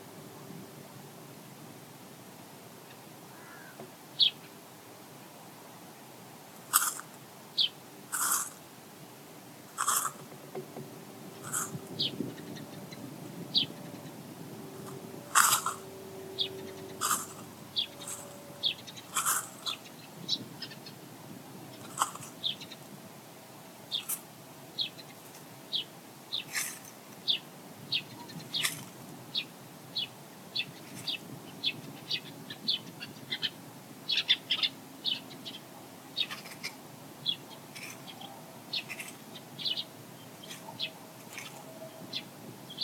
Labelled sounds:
Eurasian Tree Sparrow (Passer montanus)
- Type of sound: call